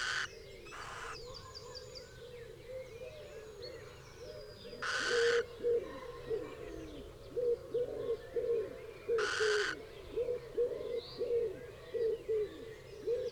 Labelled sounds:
Little Owl (Athene noctua)
- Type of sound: call